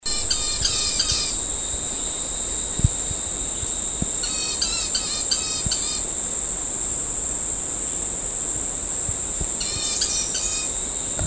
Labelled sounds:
Yellow-bellied Prinia (Prinia flaviventris)
- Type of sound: call
- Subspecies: latrunculus
- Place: Kinabatangan Jungle Camp, Lower Kinabatangan River, Sabah, Borneo, Malaysia
- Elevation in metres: 50
- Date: 2009-08-07